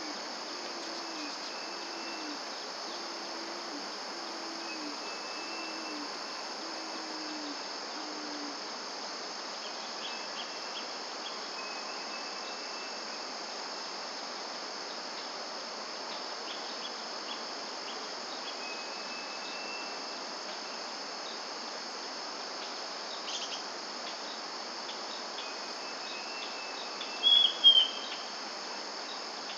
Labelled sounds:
Green Hylia (Hylia prasina)
- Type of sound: song